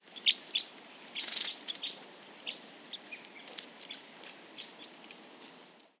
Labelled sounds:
Red Crossbill (Loxia curvirostra)
- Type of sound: flight call
- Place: Baggböle, Umeå, Västerbottens län, Sweden
- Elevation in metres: 10
- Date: 2021-11-30 09:30